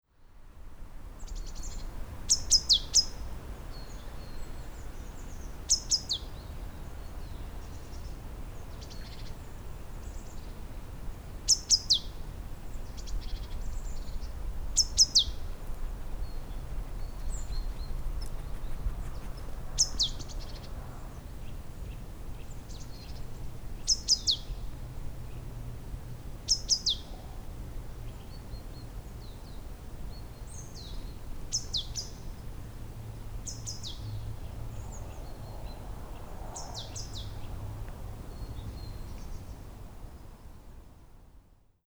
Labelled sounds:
Great Tit (Parus major)
- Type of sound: call
- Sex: male
- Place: Naturpark Stromberg-Heuchelberg, Baden-Württemberg, Germany
- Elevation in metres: 300
- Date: 2016-01-10
- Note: Probably calling at me. Edge of forest, late morning